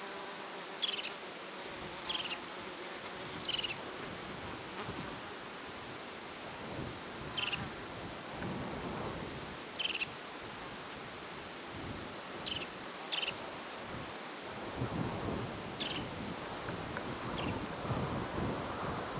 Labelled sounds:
European Crested Tit (Lophophanes cristatus)
- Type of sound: call